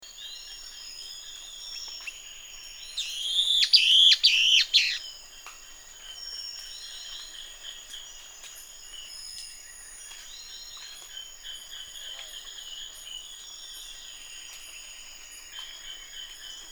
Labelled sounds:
Fuscous Flycatcher (Cnemotriccus fuscatus)
- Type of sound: song
- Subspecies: duidae
- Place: Colombia Mitu, Vaupes, Colombia
- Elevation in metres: 190
- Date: 2011-06-14 05:20